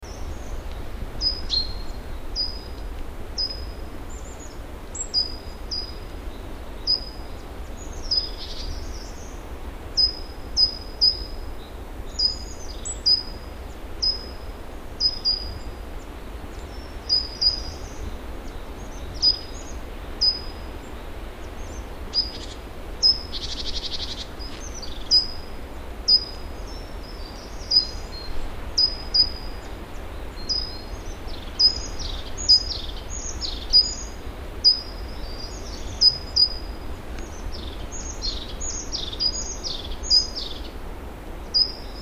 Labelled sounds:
Great Tit (Parus major)
- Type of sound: call
- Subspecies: major
- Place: La Teste-de-Buch, Gironde, Aquitaine, France
- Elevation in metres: 40
- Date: 2014-02-19 11:00
- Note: Pine forest at top of sand dune above the ocean. This is part of a recording where the European Crested Tit is calling loudly and repeatedly before and after this sequence. Bird invisible but fairly close to us